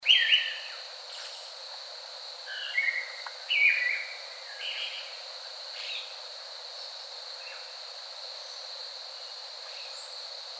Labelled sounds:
White-throated Thrush (Turdus assimilis)
- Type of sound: song
- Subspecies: assimilis
- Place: Mexico Tamaulipas, Rancho del Cielo, Mexico
- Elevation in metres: 1100
- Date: 1991-08-09